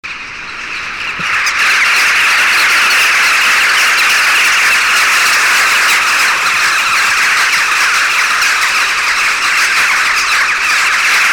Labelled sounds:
Western Jackdaw (Coloeus monedula)
- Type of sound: call, roost communal calls
- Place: Holskottelanden, Enschede, Overijssel, Netherlands
- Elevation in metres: 40
- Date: 2019-02-21 18:10